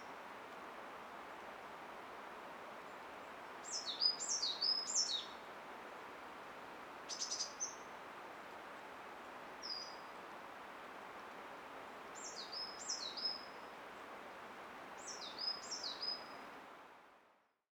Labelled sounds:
Coal Tit (Periparus ater)